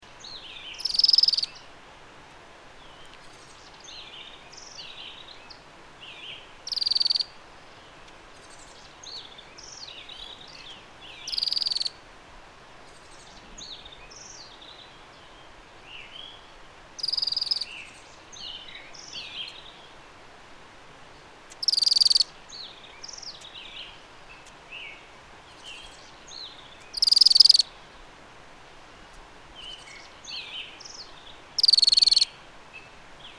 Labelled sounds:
Thorn-tailed Rayadito (Aphrastura spinicauda)
- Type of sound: song
- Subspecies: spinicauda
- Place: PN Tierra del Fuego, Tierra del Fuego, Argentina
- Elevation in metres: 50
- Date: 2011-11-02 08:00